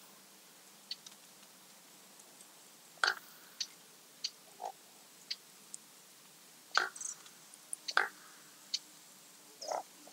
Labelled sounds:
Northern Raven (Corvus corax)
- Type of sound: call